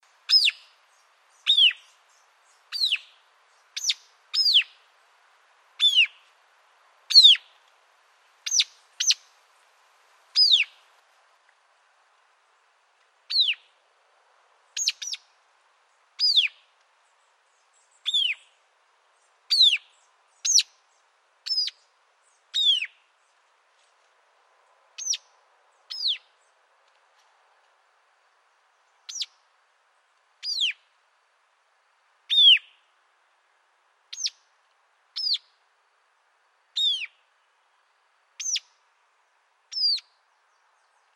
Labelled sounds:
White-capped Tanager (Sericossypha albocristata)
- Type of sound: call
- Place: San Martin: Abra Patricia, Peru
- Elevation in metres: 1800
- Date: 2015-06-23 14:00